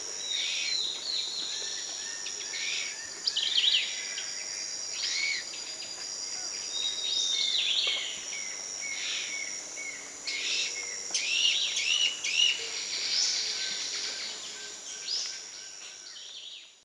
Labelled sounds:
Zimmer's Flatbill (Tolmomyias assimilis)
- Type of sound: song